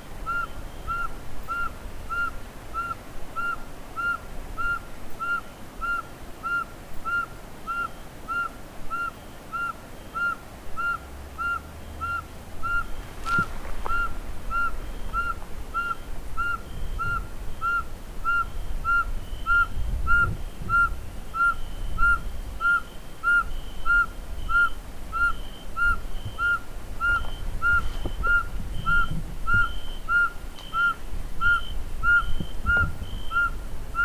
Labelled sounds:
Yungas Pygmy Owl (Glaucidium bolivianum)
- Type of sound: song